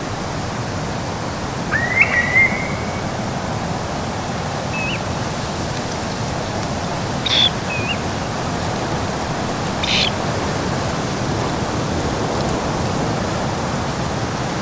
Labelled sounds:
Common Ringed Plover (Charadrius hiaticula)
- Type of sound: nocturnal flight call
- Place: Ireland (near Ballyvoge), Cork, County Cork, Ireland
- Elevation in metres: 50
- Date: 2021-07-28 02:30